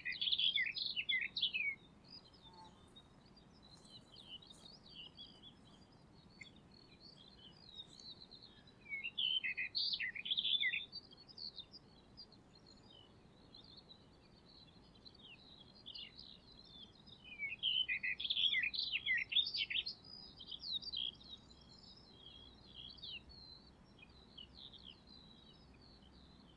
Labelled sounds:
Barred Warbler (Curruca nisoria)
- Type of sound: song